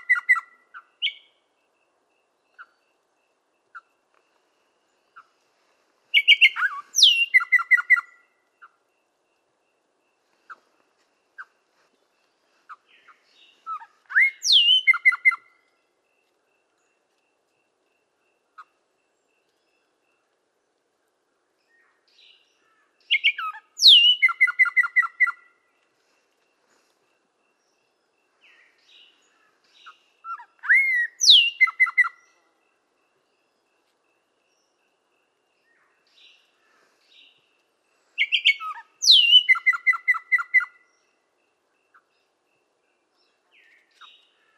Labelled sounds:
Blue Mockingbird (Melanotis caerulescens)